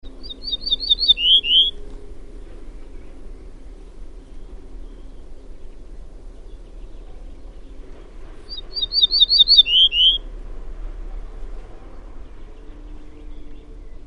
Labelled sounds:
Ortolan Bunting (Emberiza hortulana)
- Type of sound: song
- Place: Enköping, Uppsala län, Sweden
- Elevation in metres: 30
- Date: 2015-06-23 11:10